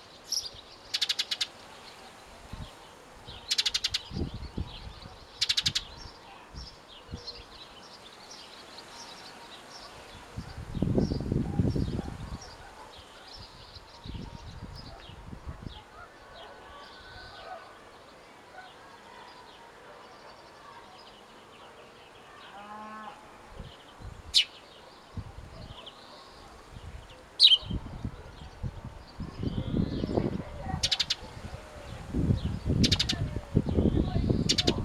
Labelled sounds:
Eurasian Tree Sparrow (Passer montanus)
- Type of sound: song